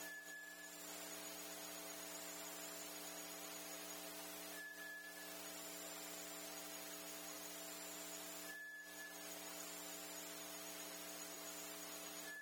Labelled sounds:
Cinereous Tinamou (Crypturellus cinereus)
- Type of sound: song